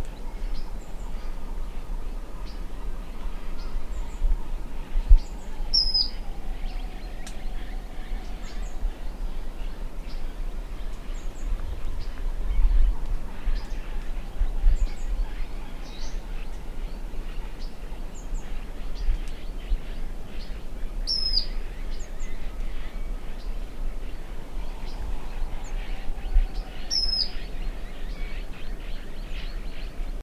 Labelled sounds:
Ochre-lored Flatbill (Tolmomyias flaviventris)
- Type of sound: call